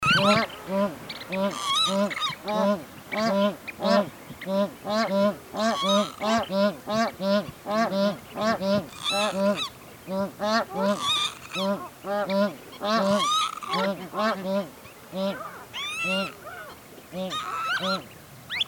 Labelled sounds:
Bar-headed Goose (Anser indicus)
- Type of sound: call
- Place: Bayankhongor, Mongolia
- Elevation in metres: 1300
- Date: 2018-06-14 09:26